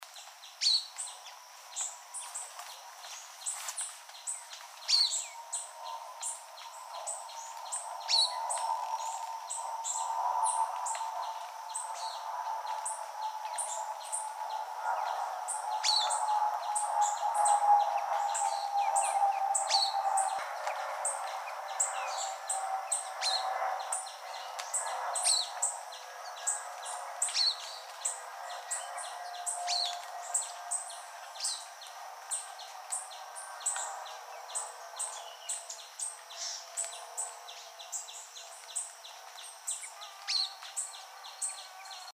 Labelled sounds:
Restinga Tyrannulet (Phylloscartes kronei)
- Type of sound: call
- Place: Reserva Volta Velha, Itapoá, SC, Brazil
- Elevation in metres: 50
- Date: 2008-04-12 07:00
- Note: Sambaqui trail. filtered and a section removed to minimize noise from a airplane overhead